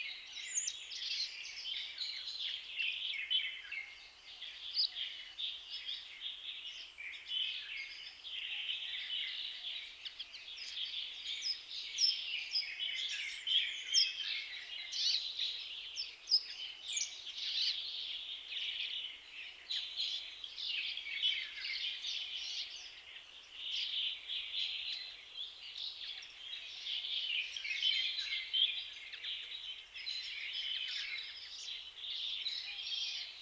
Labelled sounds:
Brambling (Fringilla montifringilla)